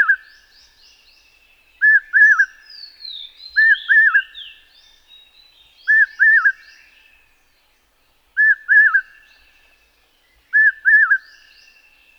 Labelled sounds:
Large Hawk-Cuckoo (Hierococcyx sparverioides)
- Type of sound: song